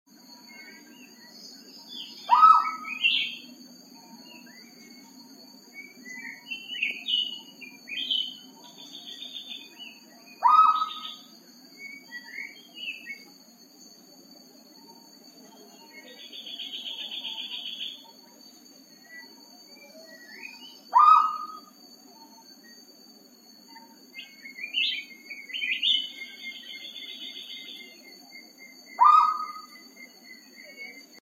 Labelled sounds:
Asian Barred Owlet (Glaucidium cuculoides)
- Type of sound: call
- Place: Lan Sak, Uthai Thani, Thailand
- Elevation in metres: 200
- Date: 2016-08-10 08:30